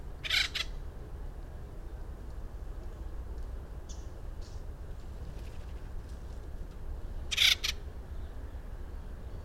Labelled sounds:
Acorn Woodpecker (Melanerpes formicivorus)
- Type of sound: call
- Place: Rancho anaya Villa Victoria, Edomex, Mexico
- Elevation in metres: 2900
- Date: 2015-11-28 12:30